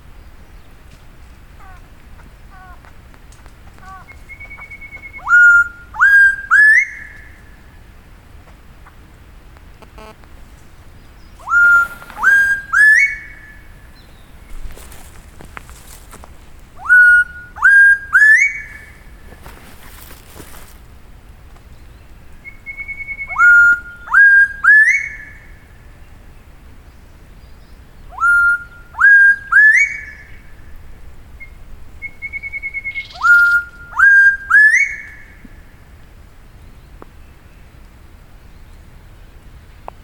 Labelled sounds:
Spotted Laughingthrush (Ianthocincla ocellata)
- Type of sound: song
- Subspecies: artemisiae
- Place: Longcanggou, Yingjing, Sichuan, China
- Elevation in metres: 1800
- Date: 2017-05-03 14:30